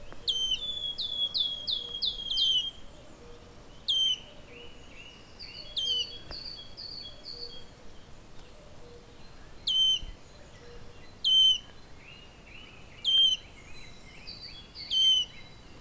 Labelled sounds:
Wood Warbler (Phylloscopus sibilatrix)
- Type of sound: alarm call, song
- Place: Felsőtárkány, Eger District, Heves County, Hungary
- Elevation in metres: 340
- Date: 2022-05-01 08:50
- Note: A very short (less than 1 sec) noise has been cut out at about 13 sec. Mature deciduous woodland. I probably happened to sit near the nest as a Woodland Warbler, aparently the female, appeared immediately and started to call anxiously, while the male in the background also called and sang the first, descending part of the song